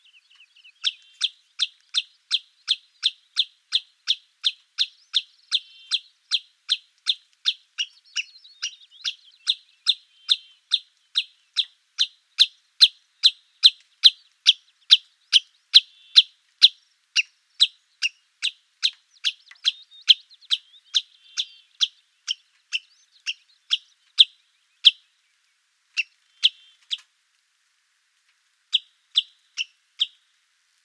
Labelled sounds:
Wood Sandpiper (Tringa glareola)
- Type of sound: alarm call
- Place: Kautokeino kommune, Finnmark, Norway
- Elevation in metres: 380
- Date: 2008-06-25 05:00